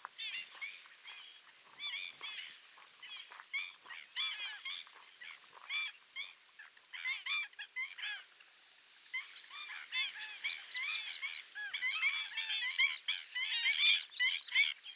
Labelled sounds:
Black-winged Stilt (Himantopus himantopus)
- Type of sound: call